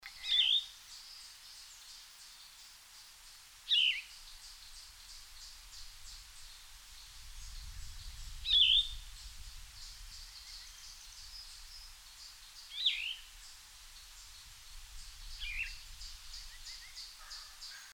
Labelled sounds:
Yellow-throated Vireo (Vireo flavifrons)
- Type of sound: song
- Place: Charles Ilsley Park, Oakland County, Michigan, United States
- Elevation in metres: 280
- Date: 2016-07-20 08:30
- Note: Editing: High-pass filter, cutoff frequency 1kHz, some amplification Equipment: Olympus WS-822 digital recorder with Audio-technica ATR 6550 shotgun